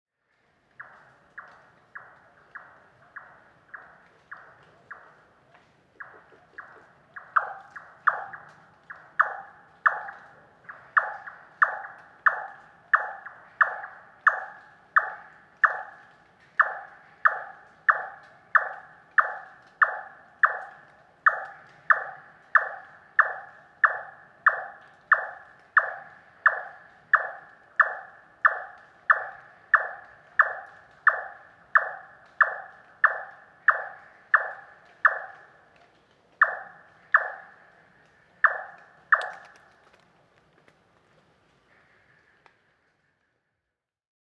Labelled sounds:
Large-tailed Nightjar (Caprimulgus macrurus)
- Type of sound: song
- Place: Bardiya National Park, Bardiya, Lumbini Province, Nepal
- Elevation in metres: 170
- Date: 2023-02-26 21:30